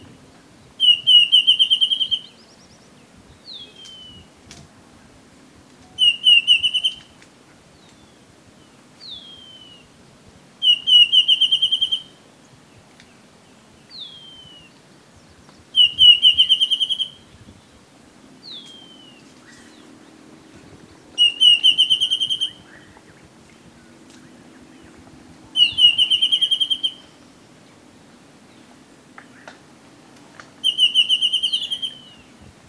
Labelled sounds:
Recurve-billed Bushbird (Clytoctantes alixii)
- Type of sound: song
- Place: Ocaña, North Santander, Colombia
- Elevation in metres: 1700
- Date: 2021-11-30 09:00